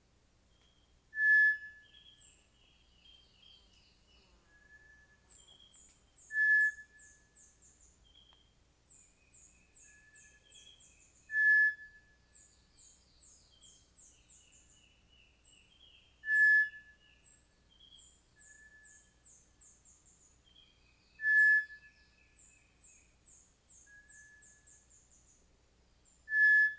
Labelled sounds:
Cinereous Tinamou (Crypturellus cinereus)
- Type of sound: song